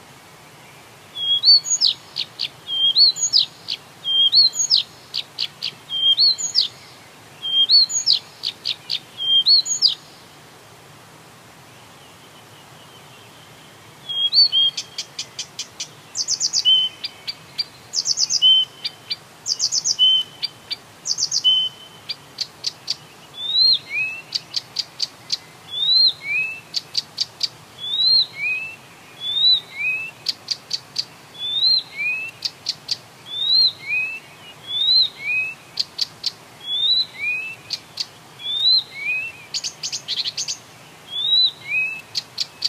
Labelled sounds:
Blyth's Reed Warbler (Acrocephalus dumetorum)
- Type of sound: song
- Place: Galtström, Sundsvall, Västernorrlands län, Sweden
- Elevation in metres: 10
- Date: 2016-06-12 01:20